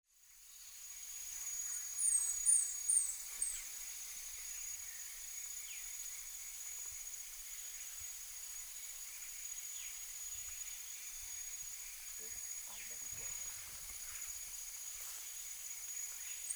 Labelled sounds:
Grauer's Broadbill (Pseudocalyptomena graueri)
- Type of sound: call, flight call
- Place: Mubwindi trail, Ruhija, Bwindi Impenetrable Forest, Uganda
- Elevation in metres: 2200
- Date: 2015-02-27 10:47
- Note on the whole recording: One member of a pair (see XC237575) calling high in a tree with trembling wings, then flying away. Habitat: primary montane forest